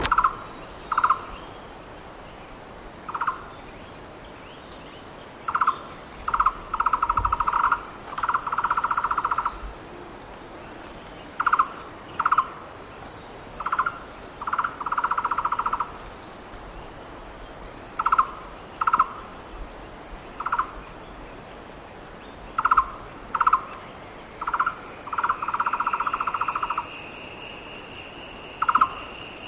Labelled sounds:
Flame-fronted Barbet (Psilopogon armillaris)
- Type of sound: song
- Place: Java, Cibodas NP, Indonesia